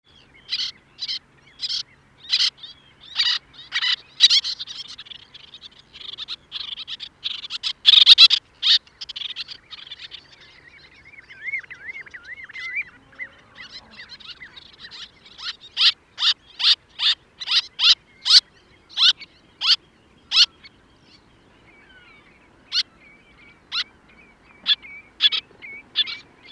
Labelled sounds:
Little Tern (Sternula albifrons)
- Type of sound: call
- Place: Ottenby, Öland, Sweden
- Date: 2011-05-22 07:48
- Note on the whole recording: Call from one pair at nest